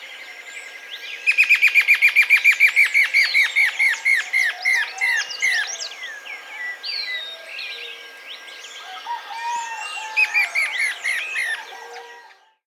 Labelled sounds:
Straight-billed Woodcreeper (Dendroplex picus)
- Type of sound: song
- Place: Mana Dulce, Cundinamarca, Colombia
- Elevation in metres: 380
- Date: 2020-03-05 05:45